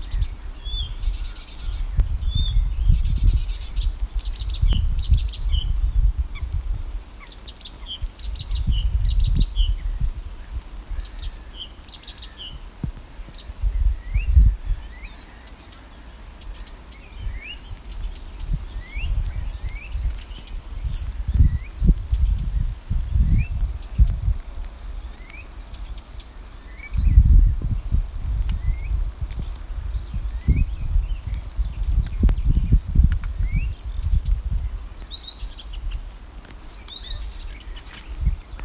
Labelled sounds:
Blyth's Reed Warbler (Acrocephalus dumetorum)
- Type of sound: song